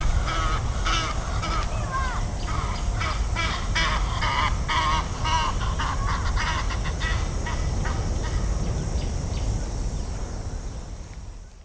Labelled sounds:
Egyptian Goose (Alopochen aegyptiaca)
- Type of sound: call
- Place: Botanical Gardens Entebbe, Wakisso District, Uganda
- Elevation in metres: 1100
- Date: 2013-06-07 17:30